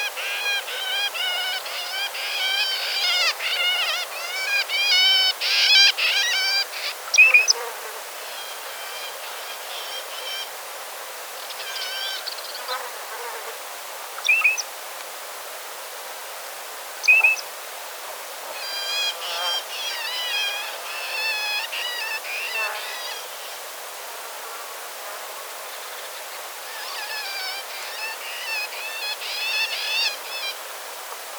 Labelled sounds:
Iberian Grey Shrike (Lanius meridionalis)
- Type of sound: call, song
- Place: Mexilhoeira Grande, Portimão, Faro, Portugal
- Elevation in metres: 130
- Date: 2019-06-29 09:00
- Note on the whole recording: mostly nasal whining calls of several birds, but also some typical song notes, e.g. at 1:10